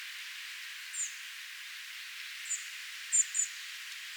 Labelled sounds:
Hawfinch (Coccothraustes coccothraustes)
- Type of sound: song
- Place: Baikal Ringing Station, Tankhoy, Irkutsk, Russian Federation
- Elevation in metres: 440
- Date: 2018-06-07 05:34